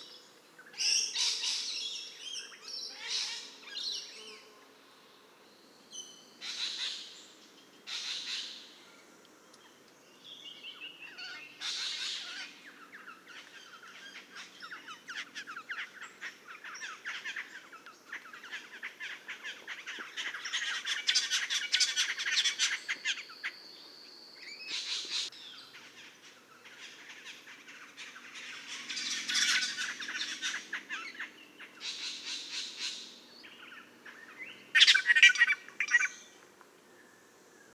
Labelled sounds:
Spangled Drongo (Dicrurus bracteatus)
- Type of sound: call